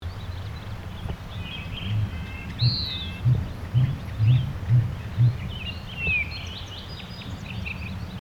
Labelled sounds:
Sooty Grouse (Dendragapus fuliginosus)
- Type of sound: song
- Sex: male
- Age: adult
- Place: Sierra Nevada (near Markleeville), Alpine County, California, United States
- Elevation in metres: 2100
- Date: 2020-06-19 10:30
- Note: about 15m up in a jeffrey pine